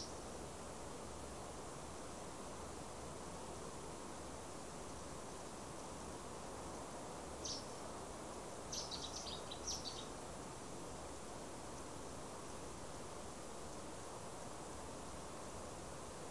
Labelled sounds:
Cetti's Warbler (Cettia cetti)
- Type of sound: song